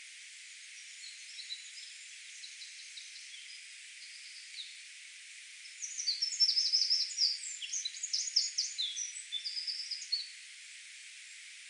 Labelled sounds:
Eurasian Wren (Troglodytes troglodytes)
- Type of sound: song